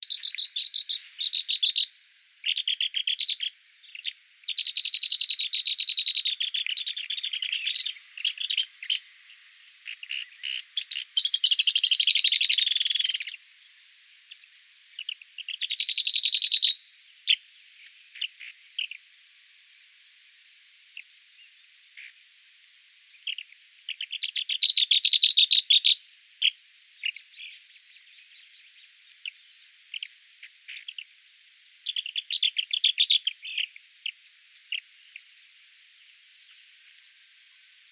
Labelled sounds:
Berlepsch's Canastero (Asthenes berlepschi)
- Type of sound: call, song
- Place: Upper Sorata valley, La Paz, Bolivia
- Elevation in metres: 3500
- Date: 2015-05-14 08:00